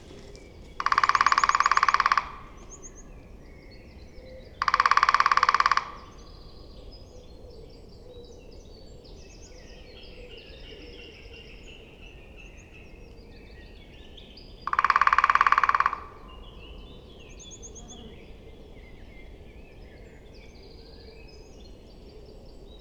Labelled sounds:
Lesser Spotted Woodpecker (Dryobates minor)
- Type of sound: drumming
- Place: Hummelstaviken, Trögden, Uppland, Sweden
- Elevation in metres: 0
- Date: 2022-05-08 05:55